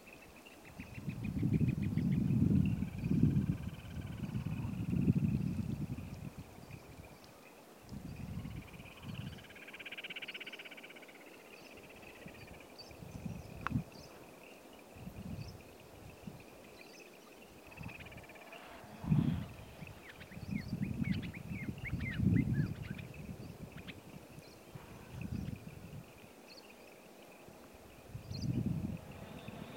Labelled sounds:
Jameson's Snipe (Gallinago jamesoni)